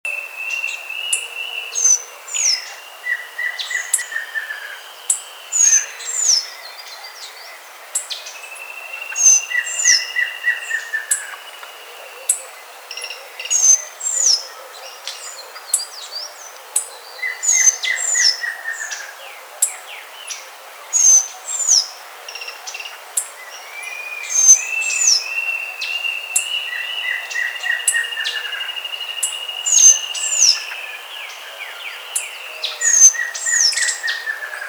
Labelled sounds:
Half-collared Sparrow (Arremon semitorquatus)
- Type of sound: call ('chamado')
- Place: Distrito São Luis, Londrina, Paraná, Brazil
- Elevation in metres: 560
- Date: 2009-08-04
- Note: Primeiro registro para o norte do PR; artigo em preparação (first record for northern PR; preparing article)